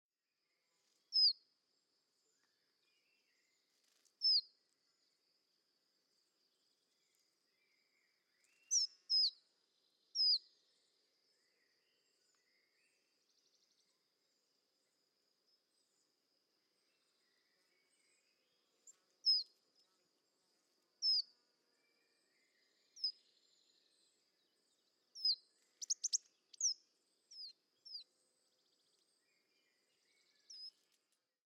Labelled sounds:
Coal Tit (Periparus ater)
- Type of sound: call
- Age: adult, juvenile
- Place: Baix Camp (near Vilaplana), Tarragona, Catalunya, Spain
- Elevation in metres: 950
- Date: 2021-06-20 18:30